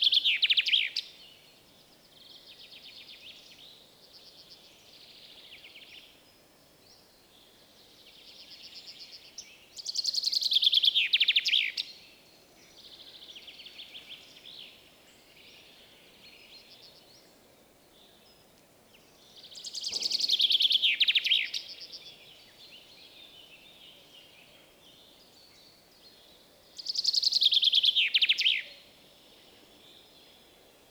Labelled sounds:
Common Chaffinch (Fringilla coelebs)
- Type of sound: song